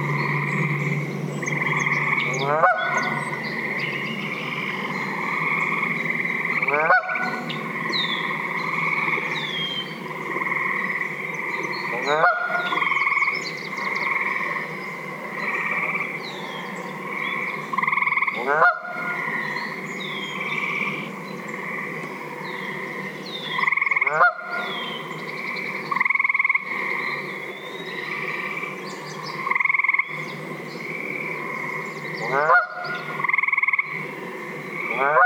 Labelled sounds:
Canada Goose (Branta canadensis)
- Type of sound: alarm call